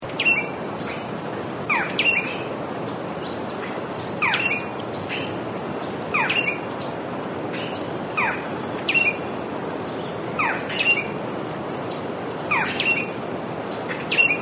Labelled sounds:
Grey-breasted Wood Wren (Henicorhina leucophrys)
- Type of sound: Short songs
- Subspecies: boliviana
- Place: Cotapata, down in the valley, La Paz, Bolivia
- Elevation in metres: 1800
- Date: 1997-09-12 9:55
- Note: At 1850 m